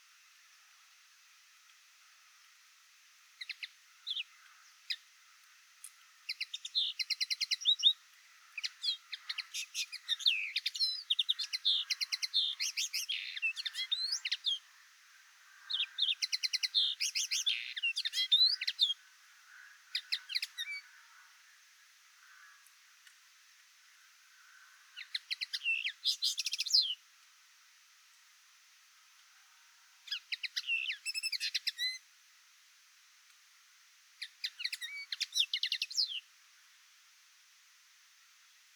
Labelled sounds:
Common Linnet (Linaria cannabina)
- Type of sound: song